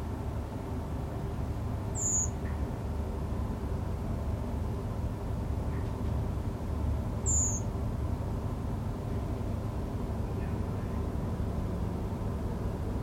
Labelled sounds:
Redwing (Turdus iliacus)
- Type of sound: call